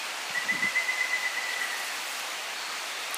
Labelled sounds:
Pileated Woodpecker (Dryocopus pileatus)
- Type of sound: call
- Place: Sal J. Prezioso Mountain Lakes Park, North Salem, New York, United States
- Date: 2016-06-11 11:00